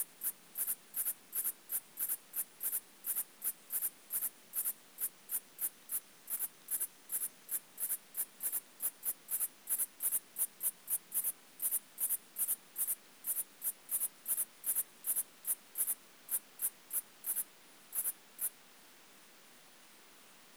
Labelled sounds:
Liara magna
- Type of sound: calling song